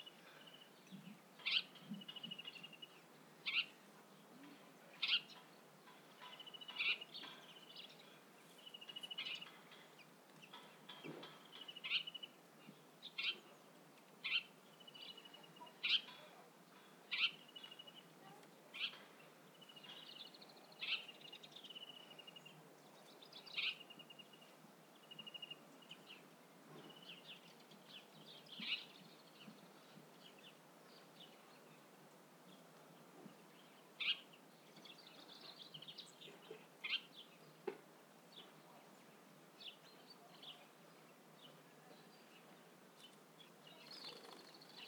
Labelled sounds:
House Sparrow (Passer domesticus)
- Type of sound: call